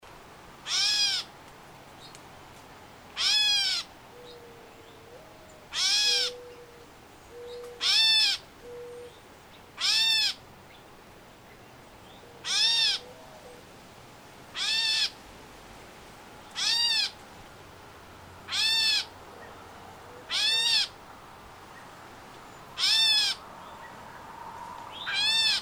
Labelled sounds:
Grey Catbird (Dumetella carolinensis)
- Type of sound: alarm call
- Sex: male
- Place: Camp Hero State Park, Long Island, New York, United States
- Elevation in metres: 30
- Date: 2014-08-08 09:30
- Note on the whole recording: habitat: mixed forest near a shore line